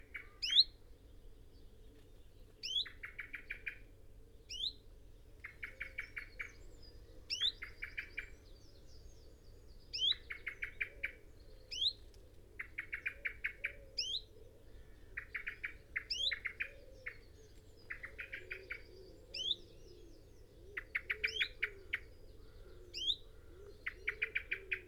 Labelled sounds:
Common Chiffchaff (Phylloscopus collybita)
- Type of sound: call
- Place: Ryedale District (near Helperthorpe), North Yorkshire, England, United Kingdom
- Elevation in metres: 80
- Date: 2016-07-15 04:56
- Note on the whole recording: Chiffchaff call ... not filtered ... parabolic ... recorded close to nest